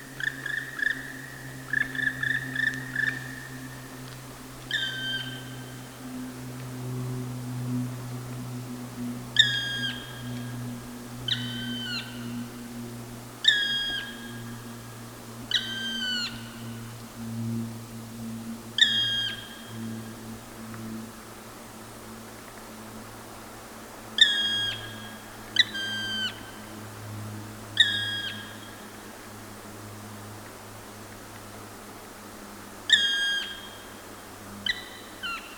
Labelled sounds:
Black Woodpecker (Dryocopus martius)